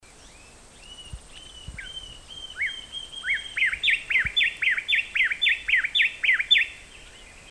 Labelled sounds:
Buff-breasted Wren (Cantorchilus leucotis)
- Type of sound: song
- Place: Estacao Ecologica de Jatai - Luis Antonio, Sao Paulo State, Brazil
- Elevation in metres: 651